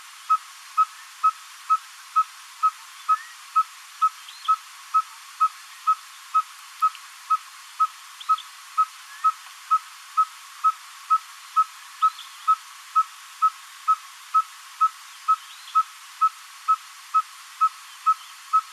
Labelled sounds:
Red-fronted Tinkerbird (Pogoniulus pusillus)
- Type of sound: song
- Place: Bathurst, Eastern Cape, South Africa
- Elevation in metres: 240
- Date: 2015-04-11 07:48